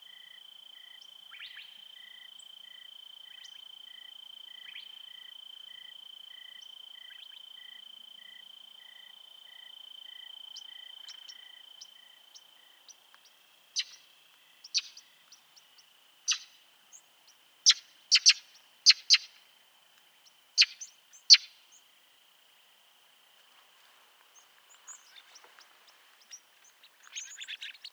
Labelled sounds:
Curve-billed Thrasher (Toxostoma curvirostre)
- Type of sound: call